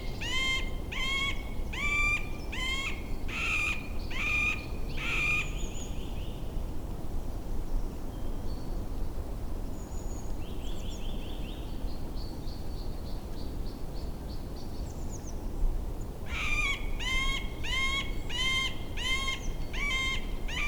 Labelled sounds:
Middle Spotted Woodpecker (Dendrocoptes medius)
- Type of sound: song